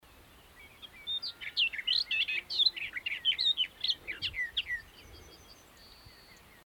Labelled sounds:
Barred Warbler (Curruca nisoria)
- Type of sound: song
- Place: Mellby, Öland, Sweden
- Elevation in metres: 10
- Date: 2014-06-15 17:00